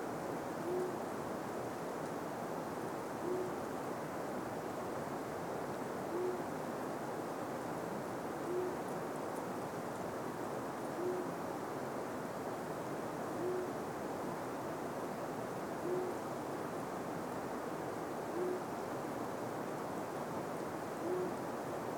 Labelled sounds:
Long-eared Owl (Asio otus)
- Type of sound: song